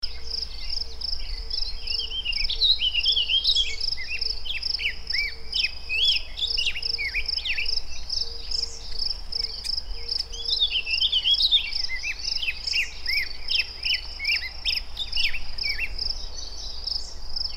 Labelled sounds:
Warbling Vireo (Vireo gilvus)
- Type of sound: song
- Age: adult
- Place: Oxbow SWA--Arkansas River, Otero County, Colorado, United States
- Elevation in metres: 1200
- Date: 2020-05-23 08:52
- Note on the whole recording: Song sometimes overlapped by BHGR. Bird singing and foraging in riparian willows. Eastern style song